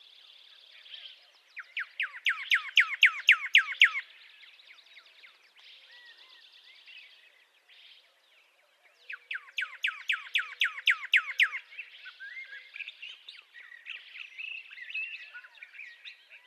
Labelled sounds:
Pyrrhuloxia (Cardinalis sinuatus)
- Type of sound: song